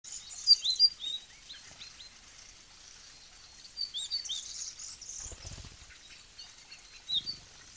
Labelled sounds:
Great Tit (Parus major)
- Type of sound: call, song
- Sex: male
- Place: cortijo los quejigares, sierra de las nieves, málaga, andalucía, Spain
- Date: 2016-02-02